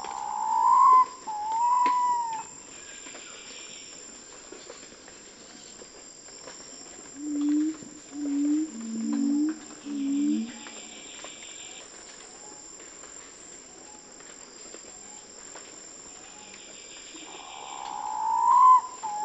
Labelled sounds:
North Moluccan Pitta (Erythropitta rufiventris)
- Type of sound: song